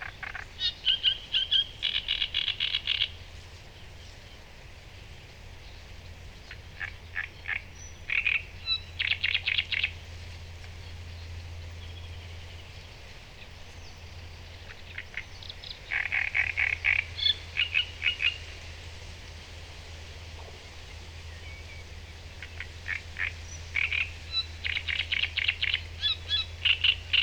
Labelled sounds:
Great Reed Warbler (Acrocephalus arundinaceus)
- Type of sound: song